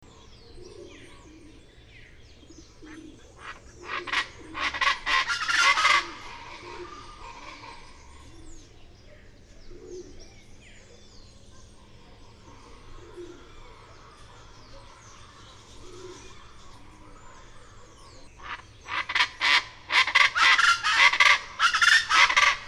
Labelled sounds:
Rufous-vented Chachalaca (Ortalis ruficauda)
- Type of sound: song
- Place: Limon, Maracay, Aragua, Venezuela
- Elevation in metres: 480
- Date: 2009-02-14 06:00